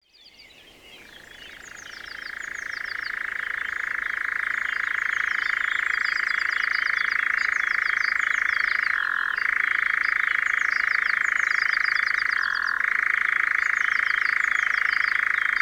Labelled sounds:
European Nightjar (Caprimulgus europaeus)
- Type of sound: song
- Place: Axat, Aude, Occitanie, France
- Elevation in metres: 550
- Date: 2021-05-23 06:00